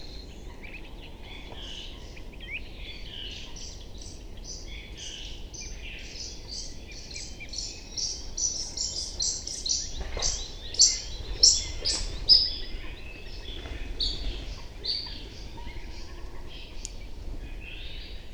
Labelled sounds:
Eurasian Woodcock (Scolopax rusticola)
- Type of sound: song
- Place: Trehörningen, Rimbo, Uppland, Sweden
- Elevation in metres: 20
- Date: 2023-04-17 20:47